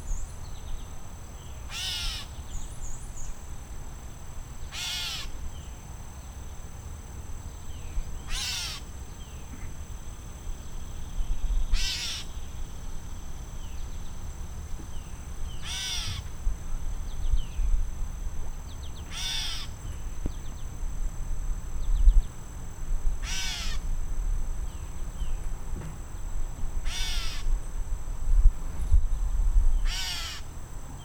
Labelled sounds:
Grey Catbird (Dumetella carolinensis)
- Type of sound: call